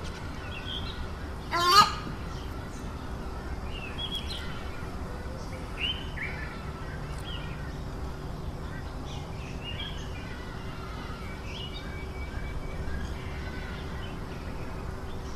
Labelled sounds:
Hadada Ibis (Bostrychia hagedash)
- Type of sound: call